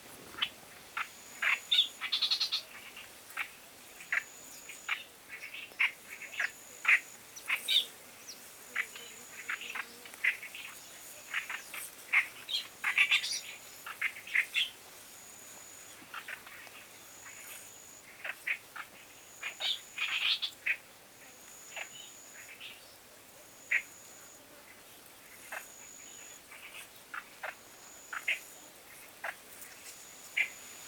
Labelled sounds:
Clamorous Reed Warbler (Acrocephalus stentoreus)